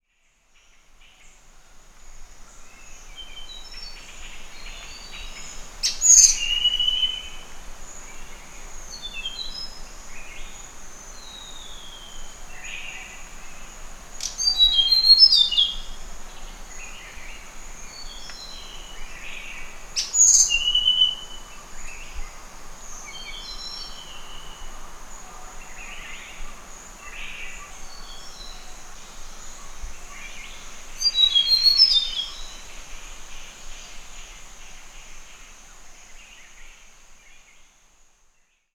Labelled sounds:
Hill Blue Flycatcher (Cyornis whitei)
- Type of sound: song
- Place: Khao Yai, Thailand
- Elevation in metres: 500